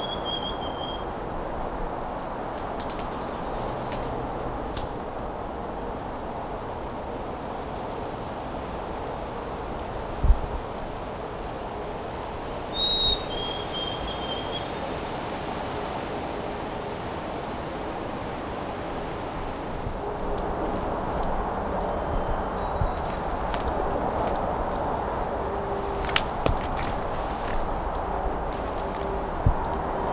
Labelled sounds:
White-throated Sparrow (Zonotrichia albicollis)
- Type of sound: song